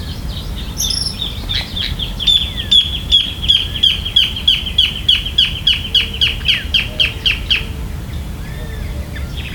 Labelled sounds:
Greater Thornbird (Phacellodomus ruber)
- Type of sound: song
- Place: Victoria, Entre Ríos, Argentina
- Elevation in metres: 10
- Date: 2019-12-03 07:00